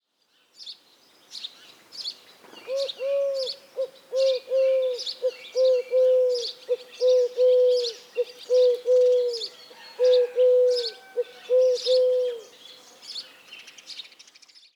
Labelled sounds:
Eurasian Collared Dove (Streptopelia decaocto)
- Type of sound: song
- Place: Gmina Goniądz (near Wroceń), Powiat moniecki, Podlaskie, Poland
- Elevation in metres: 120
- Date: 2021-07-15 05:30